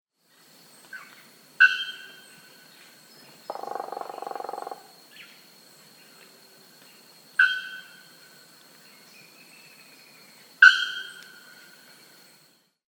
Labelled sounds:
Bare-throated Bellbird (Procnias nudicollis)
- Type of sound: song
- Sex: male
- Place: Ubatuba, SP. Folha Seca, Brazil
- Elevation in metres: 10
- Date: 2010-12-29 08:00